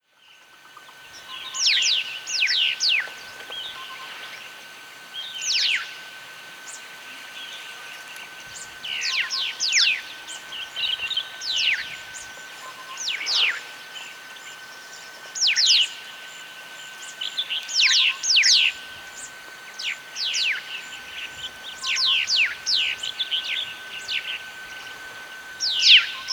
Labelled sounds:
White-browed Laughingthrush (Pterorhinus sannio)
- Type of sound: call
- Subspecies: comis
- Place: Phu Chi Dao, Wiang Kaen District, Chiang Rai, Thailand
- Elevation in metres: 1650
- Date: 2023-09-10 15:44
- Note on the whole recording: Six individuals foraging among epiphytes atop a lone tree along steep brush-covered hillside